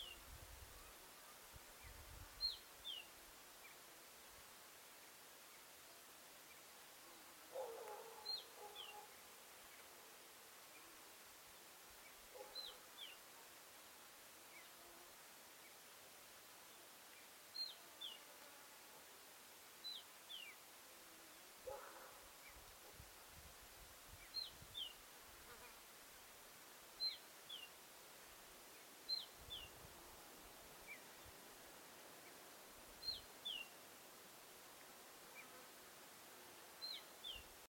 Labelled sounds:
Shining Sunbird (Cinnyris habessinicus)
- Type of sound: call